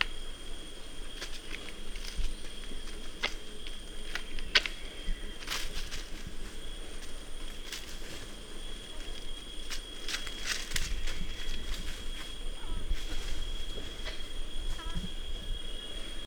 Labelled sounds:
Dark-winged Trumpeter (Psophia viridis)
- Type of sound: call